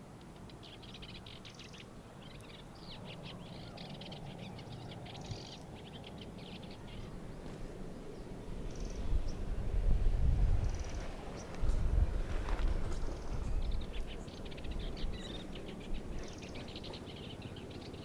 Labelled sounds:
Sykes's Warbler (Iduna rama)